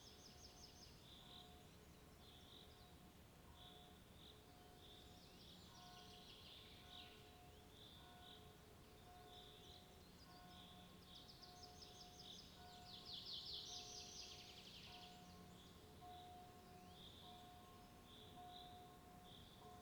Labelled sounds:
Tree Pipit (Anthus trivialis)
- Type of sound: song